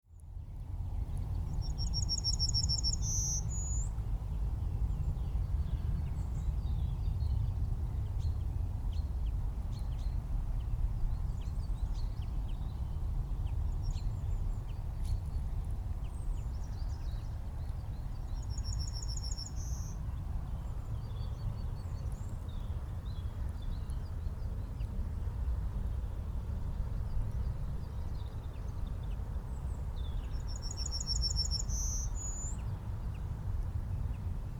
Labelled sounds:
Yellowhammer (Emberiza citrinella)
- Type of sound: song
- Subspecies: citrinella
- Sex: male
- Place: Vesancy, Ain, France
- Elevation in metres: 680
- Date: 2008-03-15